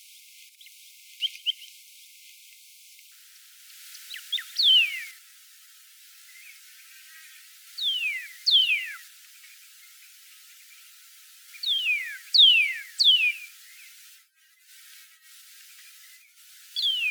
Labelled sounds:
Pyrrhuloxia (Cardinalis sinuatus)
- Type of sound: song
- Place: Tucson, Pima County, Arizona, United States
- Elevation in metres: 800
- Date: 2017-05-04 18:30